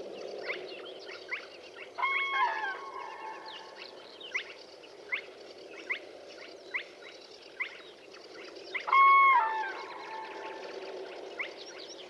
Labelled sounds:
Common Crane (Grus grus)